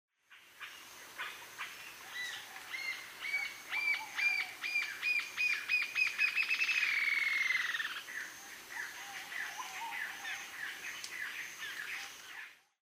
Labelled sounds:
Green-tailed Jacamar (Galbula galbula)